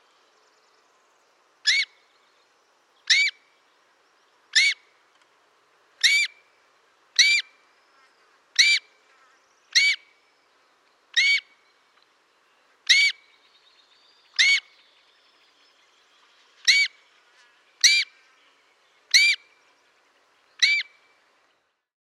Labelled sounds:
Spot-winged Falconet (Spiziapteryx circumcincta)
- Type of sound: call